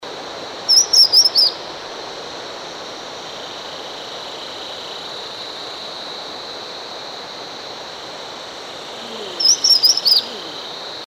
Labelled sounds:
Chestnut-headed Tesia (Cettia castaneocoronata)
- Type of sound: song
- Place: Wangdue Valley, Bhutan
- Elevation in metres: 1800
- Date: 2012-11-08 13:00
- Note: Bird singing from thick cover next to the road